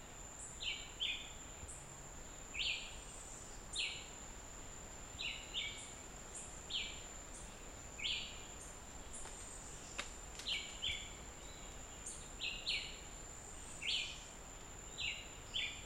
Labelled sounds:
Black-whiskered Vireo (Vireo altiloquus)
- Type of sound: song